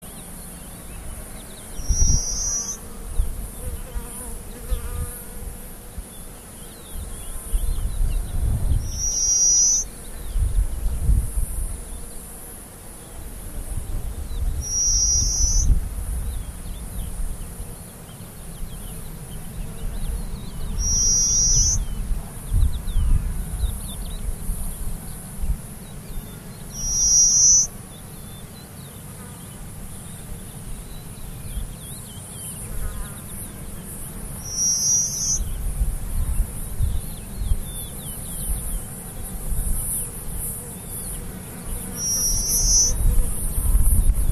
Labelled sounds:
Pale Rockfinch (Carpospiza brachydactyla)
- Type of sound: song
- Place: Iğdır Merkez, Iğdır Province, Turkey
- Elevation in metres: 1400
- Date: 2013-06-27 14:30